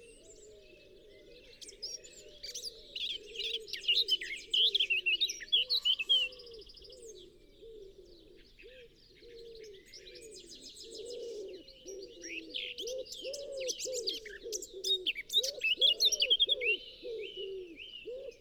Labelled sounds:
Eurasian Blackcap (Sylvia atricapilla)
- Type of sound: song